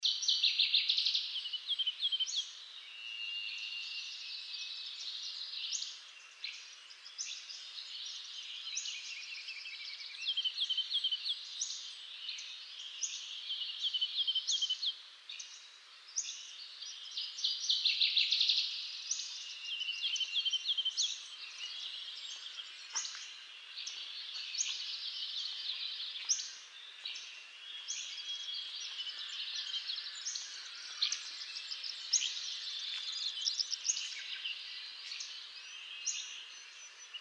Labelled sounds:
Ruby-crowned Kinglet (Corthylio calendula)
- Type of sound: song
- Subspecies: grinnelli
- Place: Meziadin Lake Provincial Park, British Columbia, Canada
- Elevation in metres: 260
- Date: 2014-06-25 04:18